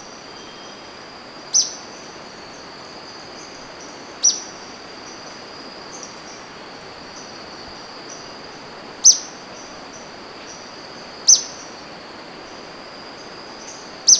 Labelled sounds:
Ornate Flycatcher (Myiotriccus ornatus)
- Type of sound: song